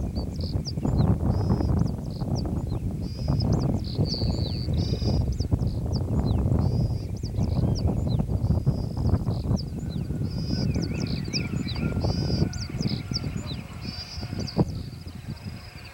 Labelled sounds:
Hellmayr's Pipit (Anthus hellmayri)
- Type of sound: song